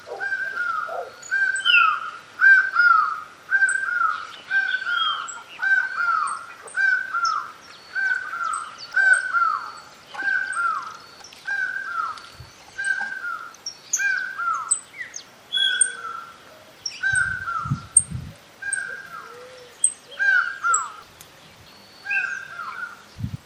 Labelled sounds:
Laughing Falcon (Herpetotheres cachinnans)
- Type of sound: song
- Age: adult
- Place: Taquaral de Goiás, Taquaral de Goiás, Goiás, Brazil
- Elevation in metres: 750
- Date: 2022-01-27 6:22